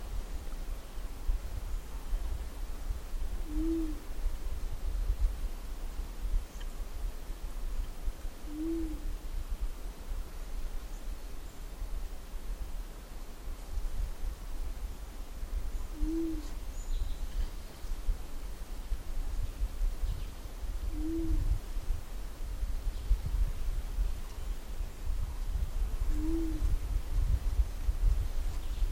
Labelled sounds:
Pink-headed Fruit Dove (Ptilinopus porphyreus)
- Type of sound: song
- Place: Mount Kerinci, West Sumatra, Sumatra, Indonesia
- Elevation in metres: 2400
- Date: 2014-06-21